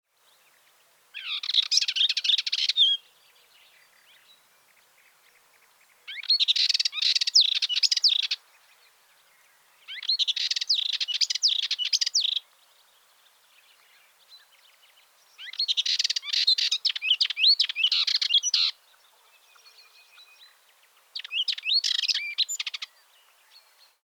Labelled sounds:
Dartford Warbler (Curruca undata)
- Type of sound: song
- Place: Monfragüe (near Serradilla), Cáceres, Extremadura, Spain
- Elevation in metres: 240
- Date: 2017-05-02 09:00